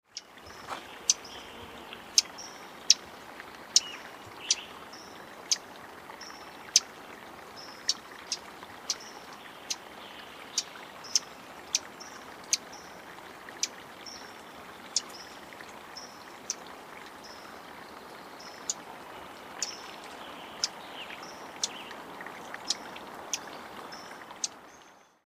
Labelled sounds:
Lincoln's Sparrow (Melospiza lincolnii)
- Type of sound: call
- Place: Alta Trail, Sequoia NP, California, United States
- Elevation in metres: 2036
- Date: 2010-07-02 09:00